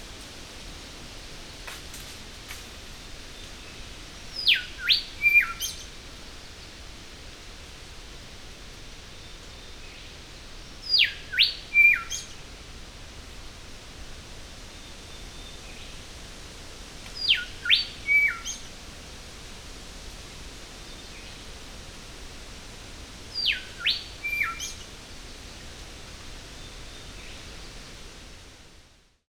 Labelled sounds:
Grey Shrikethrush (Colluricincla harmonica)